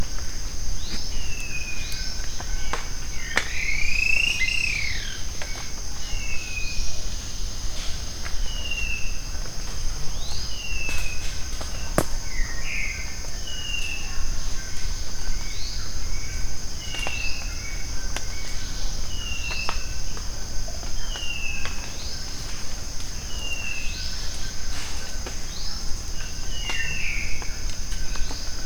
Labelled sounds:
White-crested Spadebill (Platyrinchus platyrhynchos)
- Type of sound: song
- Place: CICRA, Madre de Dios, PE, Peru
- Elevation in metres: 350
- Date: 2006-08-12 07:28
- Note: track T956. Habitat: Terra Firme. Weather: Clear, humid. Perch height: 4m. Distance to observer: 12m. Id-ed by: Voice+sight. Sex of main vocalizer: M. Number vocalizing: 1